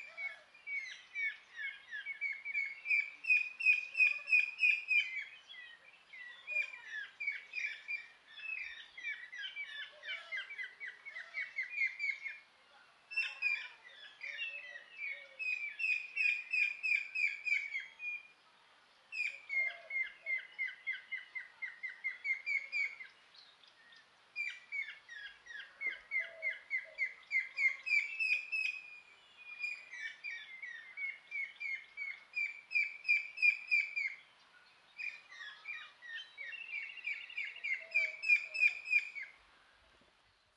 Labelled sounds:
African Grey Hornbill (Lophoceros nasutus)
- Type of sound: song